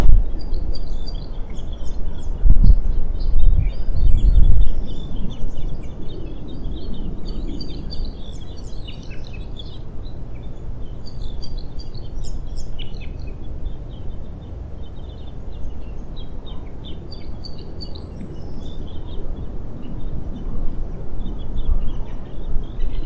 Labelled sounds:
Parrot Crossbill (Loxia pytyopsittacus)
- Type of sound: call, song, excitement call
- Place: De Koog, Texel, Noord-Holland, Netherlands
- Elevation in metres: 10
- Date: 2018-03-04 11:00